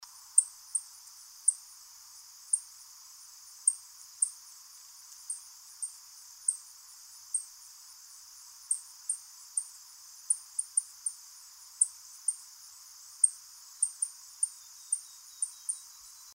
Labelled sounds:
Song Sparrow (Melospiza melodia)
- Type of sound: alarm call
- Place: Hisle Park, United States
- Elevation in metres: 300
- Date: 2015-05-24 08:00
- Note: Editing: High-pass filter, cutoff frequency 1kHz, some amplification. Some reduction below 7kHz. Equipment: Olympus WS-822 digital recorder with Audio-technica ATR 6550 shotgun